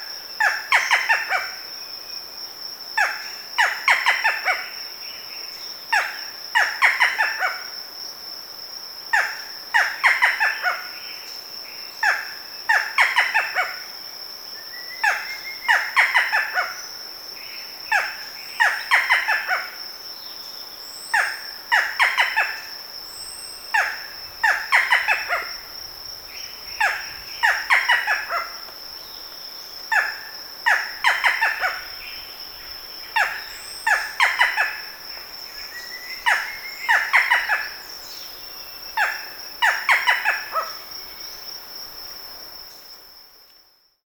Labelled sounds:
Barred Forest Falcon (Micrastur ruficollis)
- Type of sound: song